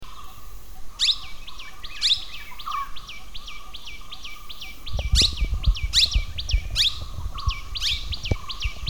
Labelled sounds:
Plum-headed Parakeet (Psittacula cyanocephala)
- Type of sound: call
- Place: Top Slip, Indira Gandhi National Park, Coimbatore, Tamil Nadu, India
- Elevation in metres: 751
- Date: 2010-01-19